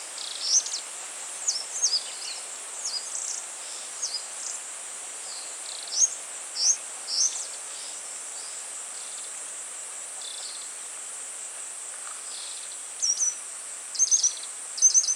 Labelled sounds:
Fire-capped Tit (Cephalopyrus flammiceps)